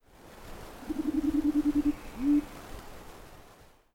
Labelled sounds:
Timor Imperial Pigeon (Ducula cineracea)
- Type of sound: song
- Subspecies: cineracea
- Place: Gunung Mutis, Indonesia
- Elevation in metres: 1700
- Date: 2016-10-13 11:00
- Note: A short section of the recording with additional note 'woop' at end